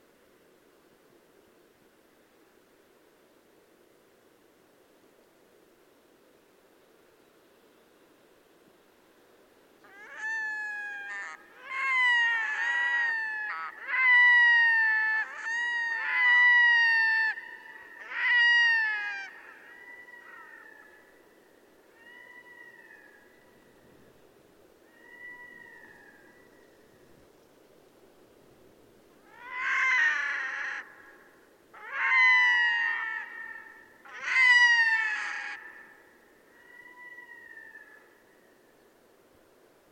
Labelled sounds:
Red-throated Loon (Gavia stellata)